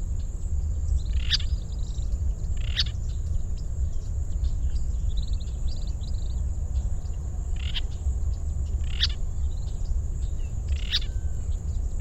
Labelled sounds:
White-throated Flycatcher (Empidonax albigularis)